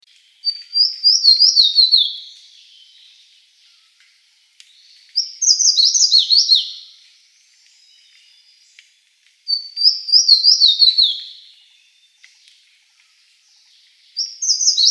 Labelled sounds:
Limestone Leaf Warbler (Phylloscopus calciatilis)
- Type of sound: song
- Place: Cuc Phuong National Park, Vietnam
- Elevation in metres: 500
- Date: 2010-03-19